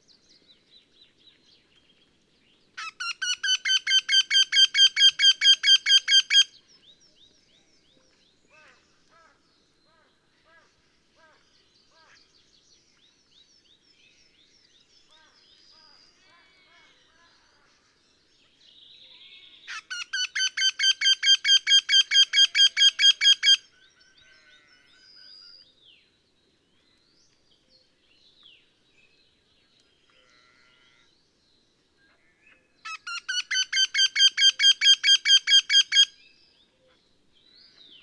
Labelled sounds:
Eurasian Wryneck (Jynx torquilla)
- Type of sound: song